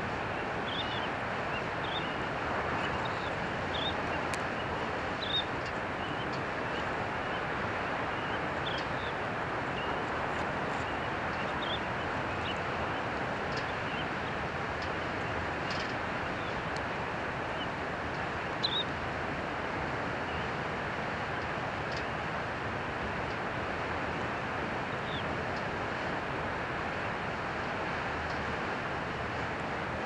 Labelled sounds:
Curlew Sandpiper (Calidris ferruginea)
- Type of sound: nocturnal flight call